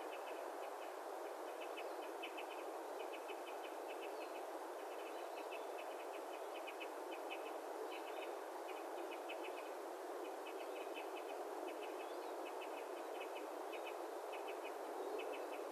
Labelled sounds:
Red Crossbill (Loxia curvirostra)
- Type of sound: call